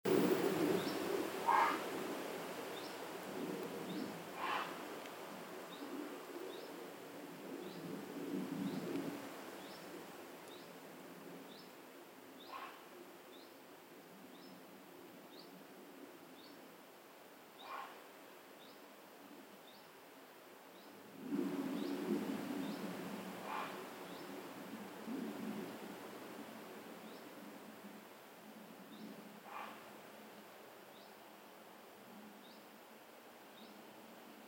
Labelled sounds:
Grey Heron (Ardea cinerea)
- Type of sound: call
- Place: Bobingen / Schwettinger -in Bayern, Germany
- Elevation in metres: 516
- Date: 2019-09-02 12:30